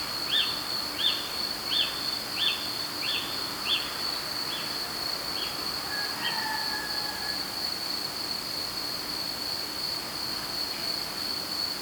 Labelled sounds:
Little Owl (Athene noctua)
- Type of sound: call